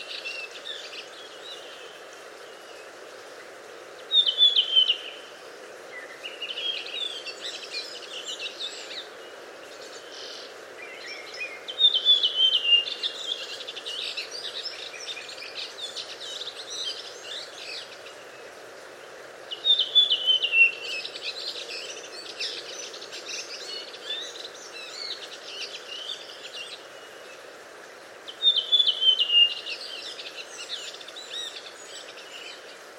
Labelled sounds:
Redwing (Turdus iliacus)
- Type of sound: song